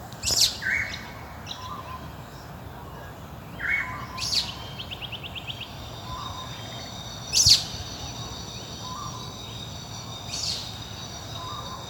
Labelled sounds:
White-bellied Cuckooshrike (Coracina papuensis)
- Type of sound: call
- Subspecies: hypoleuca
- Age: adult
- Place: Charles Darwin University, Darwin Municipality, Northern Territory, Australia
- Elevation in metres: 10
- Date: 2021-04-18 07:15